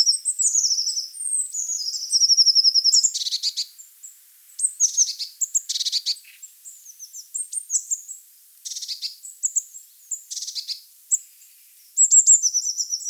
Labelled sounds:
Eurasian Blue Tit (Cyanistes caeruleus)